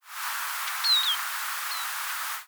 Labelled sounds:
Eurasian Siskin (Spinus spinus)
- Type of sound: flight call
- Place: Nordfriesland (near List), Schleswig-Holstein, Germany
- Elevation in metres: 10
- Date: 2021-10-14 12:00